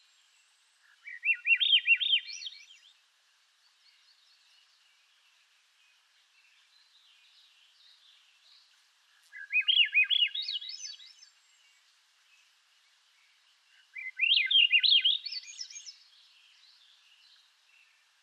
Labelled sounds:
Swainson's Thrush (Catharus ustulatus)
- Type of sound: song